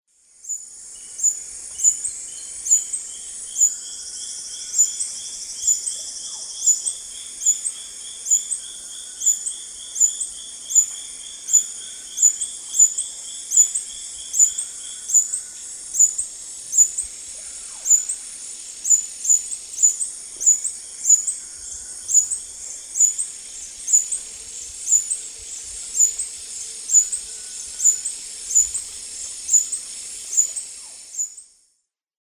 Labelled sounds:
Great-billed Hermit (Phaethornis malaris)
- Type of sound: song, song at lek
- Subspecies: moorei
- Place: Sucumbíos: 'Sacha Lodge', n bank Río Napo, Ecuador
- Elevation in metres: 220